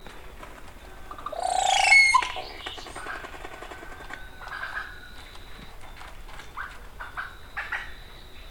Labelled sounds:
Crested Oropendola (Psarocolius decumanus)
- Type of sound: song
- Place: Casa Maria, Carabobo 700 -, Venezuela
- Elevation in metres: 750
- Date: 1997-01-19 06:00